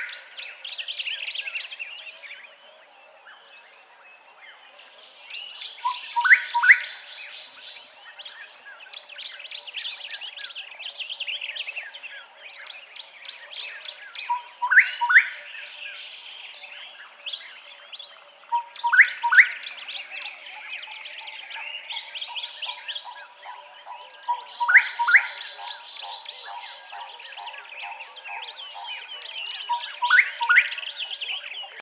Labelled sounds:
Gorgeous Bushshrike (Telophorus viridis)
- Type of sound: song